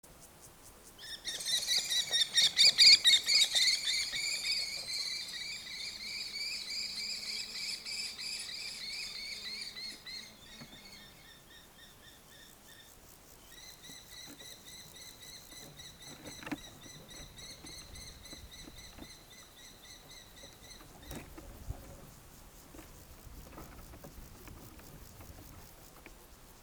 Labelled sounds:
Common Kestrel (Falco tinnunculus)
- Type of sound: begging call
- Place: Khonuu, Momskiy Natsional'nyy Ulus, Respublika Sakha (Yakutiya), Russian Federation
- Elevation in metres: 190
- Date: 2021-07-24 10:30